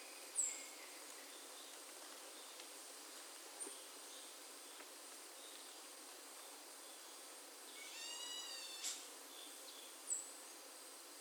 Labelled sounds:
White-throated Woodcreeper (Xiphocolaptes albicollis)